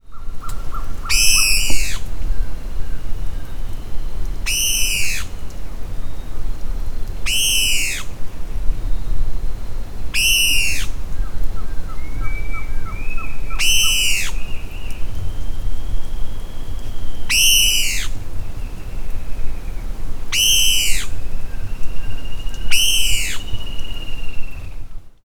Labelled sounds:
Tufted Antshrike (Mackenziaena severa)
- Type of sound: alarm call, call
- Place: Iguazú, Misiónes, Argentina
- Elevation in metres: 260
- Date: 2015-07-26 09:00